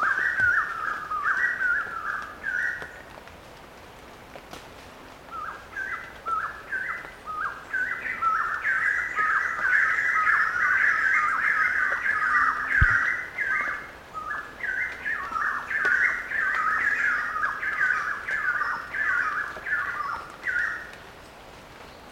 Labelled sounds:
Chestnut Wood Quail (Odontophorus hyperythrus)
- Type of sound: song